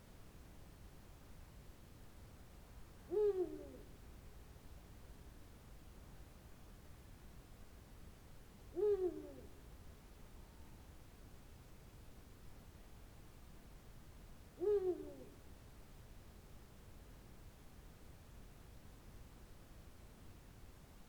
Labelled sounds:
Eurasian Eagle-Owl (Bubo bubo)
- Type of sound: song